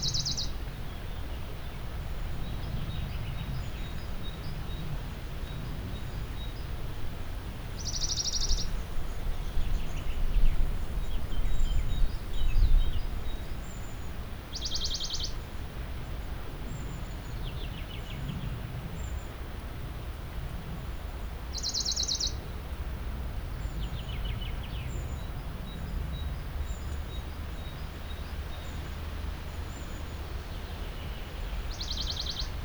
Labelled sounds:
Western Bonelli's Warbler (Phylloscopus bonelli)
- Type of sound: song